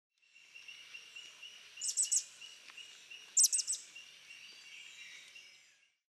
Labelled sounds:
Sri Lanka Hanging Parrot (Loriculus beryllinus)